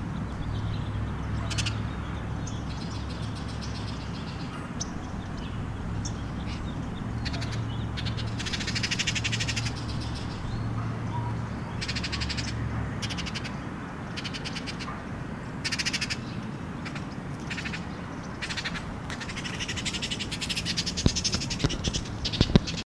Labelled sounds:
Bullock's Oriole (Icterus bullockii)
- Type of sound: call